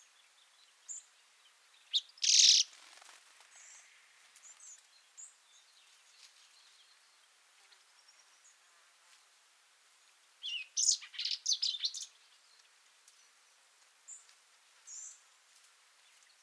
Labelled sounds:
Green-tailed Towhee (Pipilo chlorurus)
- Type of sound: song